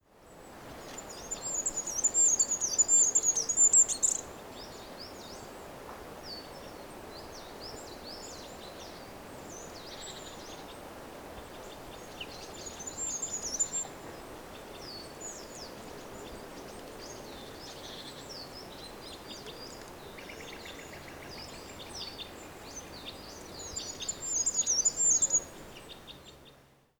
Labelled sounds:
Goldcrest (Regulus regulus)
- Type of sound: song
- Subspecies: regulus
- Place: Sendero Schmid, Segovia, Castilla y León, Spain
- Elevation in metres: 1800
- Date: 2017-07-14 13:15